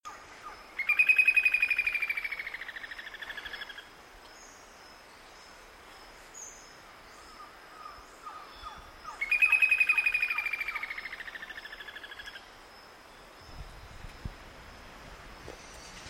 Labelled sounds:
Dusky Antbird (Cercomacroides tyrannina)
- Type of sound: song
- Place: La Escalera, Bolívar, Venezuela
- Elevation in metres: 1400
- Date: 2015-02-01 00:00